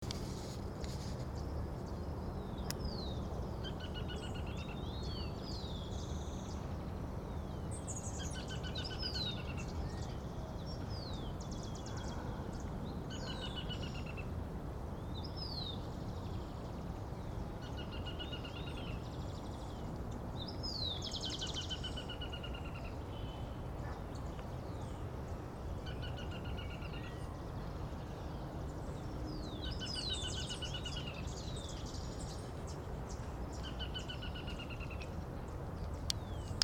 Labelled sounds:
Rufous-collared Sparrow (Zonotrichia capensis)
- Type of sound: song
- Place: Cundinamarca, Bogotá D.C., Parque La Florida, Colombia
- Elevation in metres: 2600
- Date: 2016-05-04 07:20
- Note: Several singing males in Vivero area